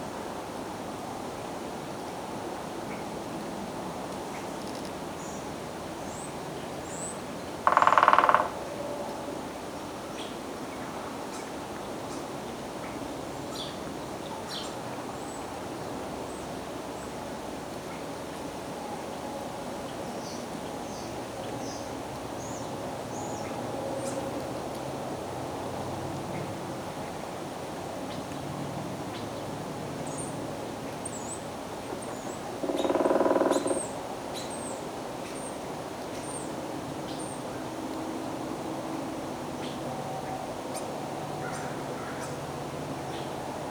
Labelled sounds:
Northern Flicker (Colaptes auratus)
- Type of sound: drumming
- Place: Lee Martinez Park, Fort Collins, Larimer County, Colorado, United States
- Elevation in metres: 1500
- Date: 2018-01-23 09:00
- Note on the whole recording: Drumming (8 drums) from two Red-shafted Flicker males in close proximity to each other in cottonwoods along the Cache La Poudre River. Recording unmodified except for removal of 90 seconds of silence